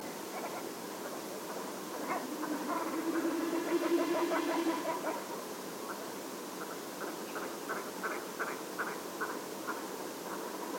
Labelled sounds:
Common Snipe (Gallinago gallinago)
- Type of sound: call, flight call
- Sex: male
- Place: Straumsbukta SNI, Norway
- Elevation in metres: 10
- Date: 2016-04-19 01:00
- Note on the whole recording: Zoom H5 Telinga Pro-X stereo 3.5 mm PIP, -3C and clear skies over snow-covered ground